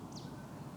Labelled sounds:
Marsh Tit (Poecile palustris)
- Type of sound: call
- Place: Gambaiseuil, Yvelines, Île-de-France, France
- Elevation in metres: 150
- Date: 2018-02-18 08:00